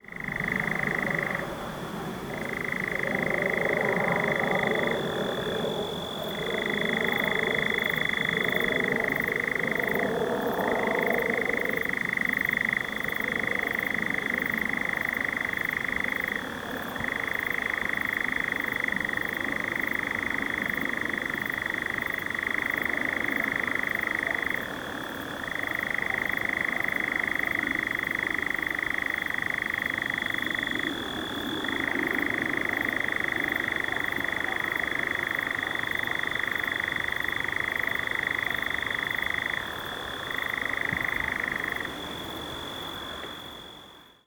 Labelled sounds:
European Nightjar (Caprimulgus europaeus)
- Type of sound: call, song
- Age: adult
- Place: União das freguesias de Luz de Tavira e Santo Estêvão (near Luz), Tavira, Faro, Portugal
- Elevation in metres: 10
- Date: 2023-07-13 21:42